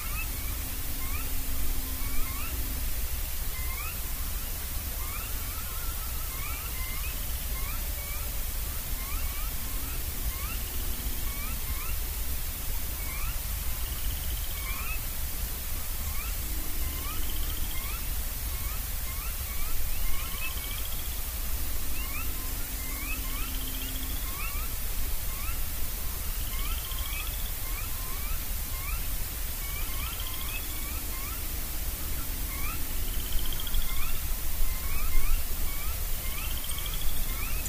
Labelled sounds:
Sora (Porzana carolina)